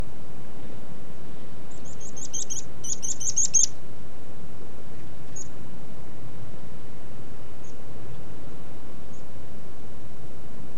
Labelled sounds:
European Rock Pipit (Anthus petrosus)
- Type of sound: flight call
- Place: Derrynafinnia, County Cork, Ireland
- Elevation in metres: 10
- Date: 2021-05-05 8:00